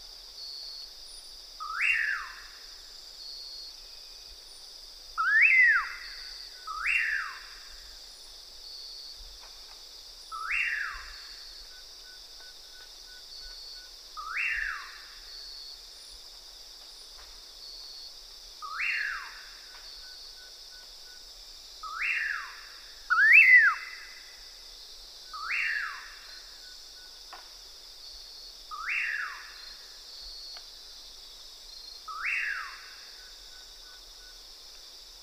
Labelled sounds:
Pauraque (Nyctidromus albicollis)